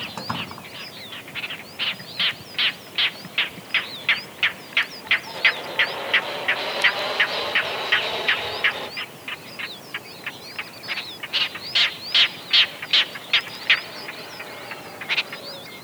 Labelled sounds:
Wood Snipe (Gallinago nemoricola)